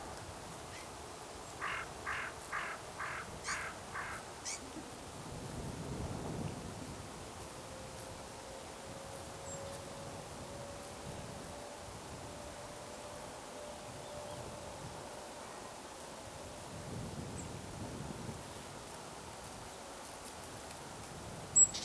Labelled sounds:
Common Starling (Sturnus vulgaris)